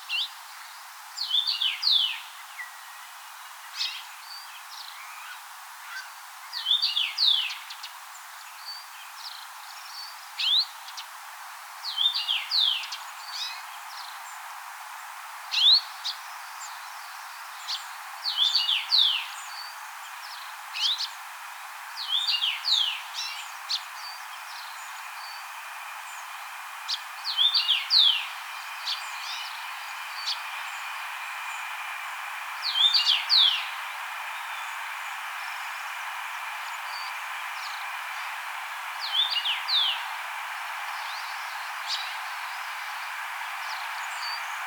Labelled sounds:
Common Rosefinch (Carpodacus erythrinus)
- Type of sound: song